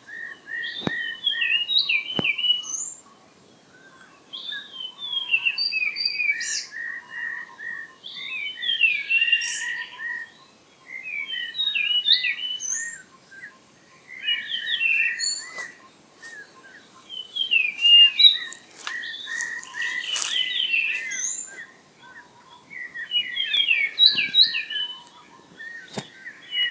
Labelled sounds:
Brown Scrub Robin (Cercotrichas signata)
- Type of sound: song